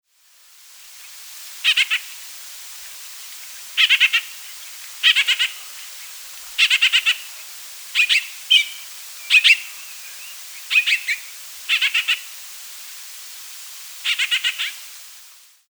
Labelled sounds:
White-winged Grosbeak (Mycerobas carnipes)
- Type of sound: call, song
- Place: Bolshoi Almatinskiy, Kazakhstan
- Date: 2005-05-27